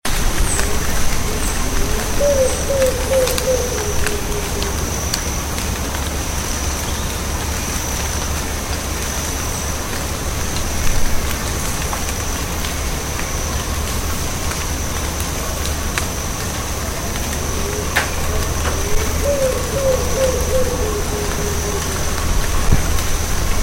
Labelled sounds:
Eastern Bronze-naped Pigeon (Columba delegorguei)
- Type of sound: call
- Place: Eshowe, South Africa
- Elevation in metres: 550
- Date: 2016-03-16 08:30